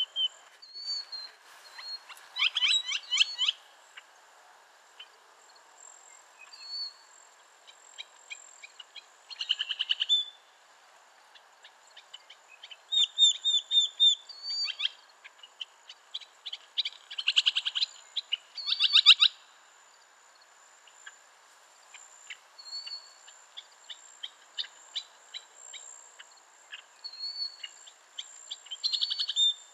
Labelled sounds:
Great-tailed Grackle (Quiscalus mexicanus)